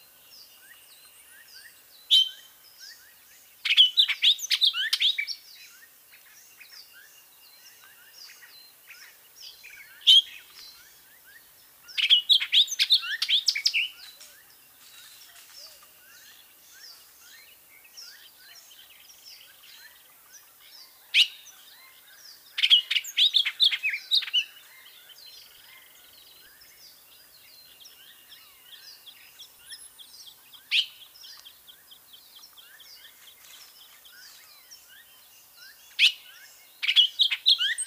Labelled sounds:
Hooded Oriole (Icterus cucullatus)